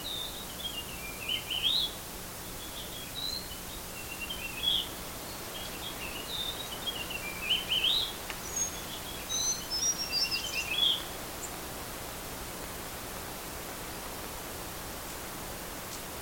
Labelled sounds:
Russet-crowned Warbler (Myiothlypis coronata)
- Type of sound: song